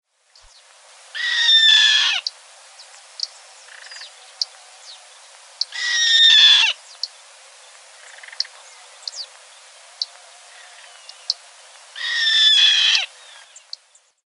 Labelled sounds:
Chimango Caracara (Milvago chimango)
- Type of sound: call
- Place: Saladillo, Buenos Aires, Argentina